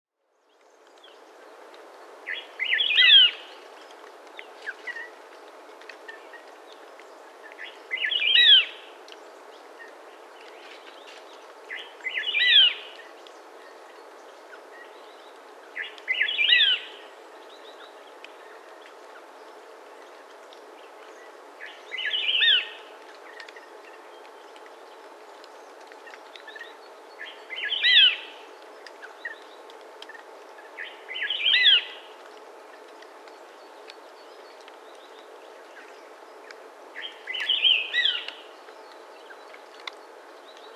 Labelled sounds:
Variegated Laughingthrush (Trochalopteron variegatum)
- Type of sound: song
- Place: Polangpati, Rasuwa, Bagmati Province, Nepal
- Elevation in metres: 3100
- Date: 2023-03-05 10:00